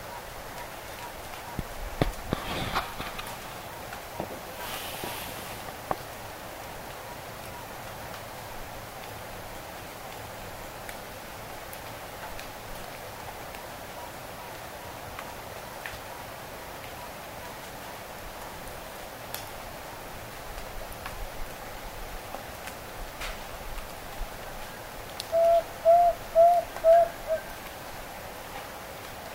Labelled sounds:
Bare-shanked Screech Owl (Megascops clarkii)
- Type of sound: song